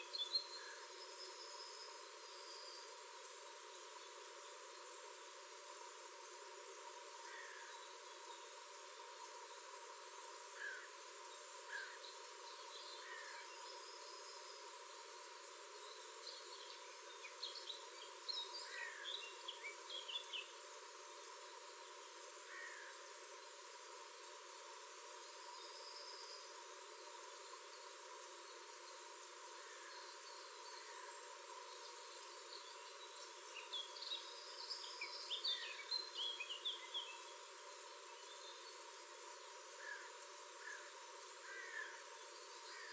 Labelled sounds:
Eurasian Blackcap (Sylvia atricapilla)
- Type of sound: song